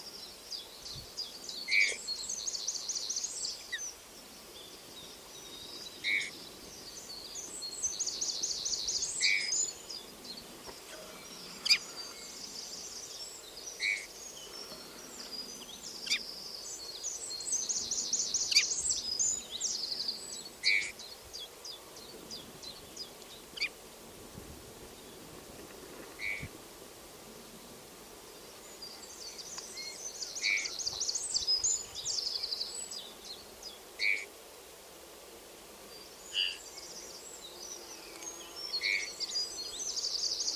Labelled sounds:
Common Linnet (Linaria cannabina)
- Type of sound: call
- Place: Arrondissement de Guingamp (near Plouézec), Côtes-d'Armor, Brittany, France
- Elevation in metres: 70
- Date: 2023-05-18 09:30